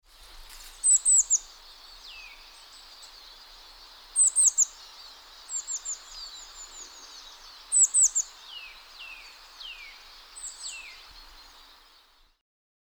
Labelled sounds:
Eurasian Blue Tit (Cyanistes caeruleus)
- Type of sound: call
- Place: Gmina Lipowiec Kościelny, mławski, mazowieckie, Poland
- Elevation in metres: 170
- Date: 2017-03-11 13:00